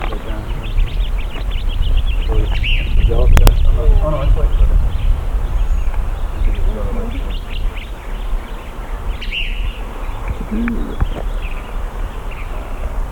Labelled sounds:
Cassin's Kingbird (Tyrannus vociferans)
- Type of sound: call
- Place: Oaxaca, El Yagul Ruins, Mexico
- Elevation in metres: 1700
- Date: 1995-02-26